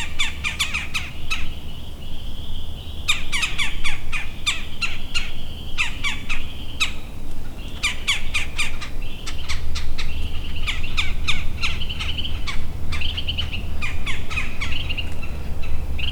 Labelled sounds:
Red-bellied Woodpecker (Melanerpes carolinus)
- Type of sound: call